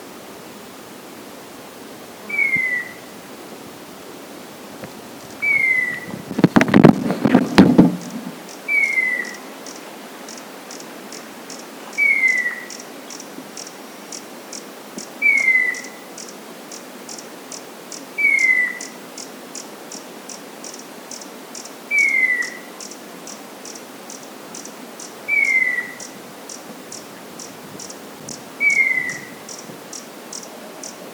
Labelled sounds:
Rufous-faced Antpitta (Grallaria erythrotis)
- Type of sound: call